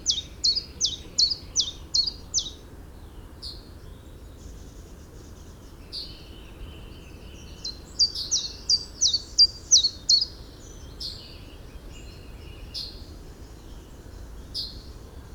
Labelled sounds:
Common Chiffchaff (Phylloscopus collybita)
- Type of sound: song